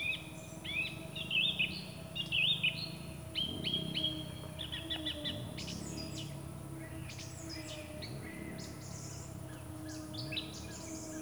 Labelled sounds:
Song Thrush (Turdus philomelos)